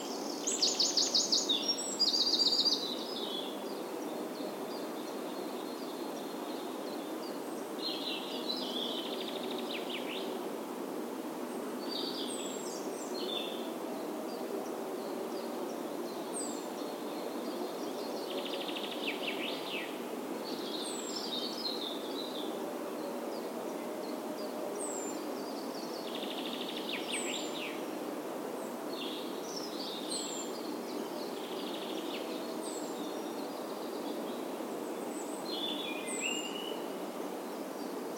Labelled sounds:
Common Chaffinch (Fringilla coelebs)
- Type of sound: song